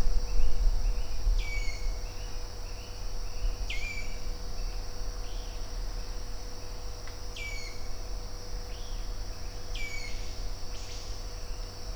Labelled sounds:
Tawny-winged Woodcreeper (Dendrocincla anabatina)
- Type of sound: call
- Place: Chan Chich lodge, Belize
- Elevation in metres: 140
- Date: 2019-03-05 06:00